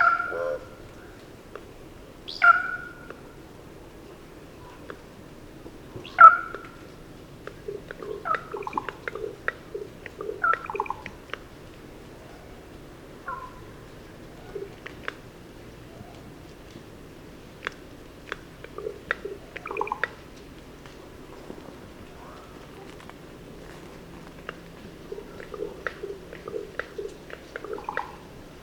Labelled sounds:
Northern Raven (Corvus corax)
- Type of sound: call